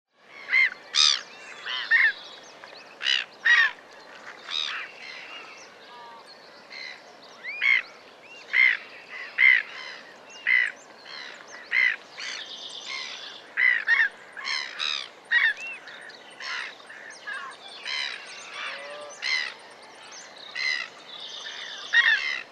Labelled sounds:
Brown-hooded Gull (Chroicocephalus maculipennis)
- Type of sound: call
- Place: Quetalmahue, Chiloé, X Región, Chile
- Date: 2018-12-05 07:00